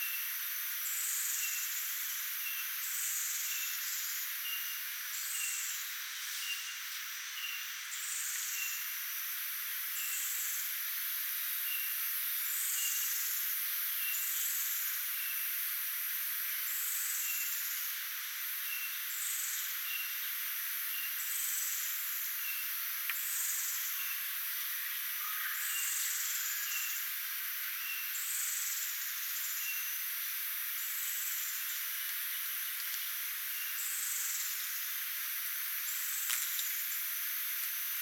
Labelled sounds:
Swynnerton's Robin (Swynnertonia swynnertoni)
- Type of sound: alarm call